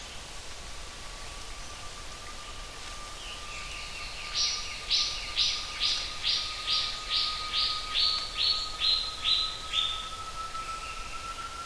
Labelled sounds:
Olivaceous Woodcreeper (Sittasomus griseicapillus)
- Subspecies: sylviellus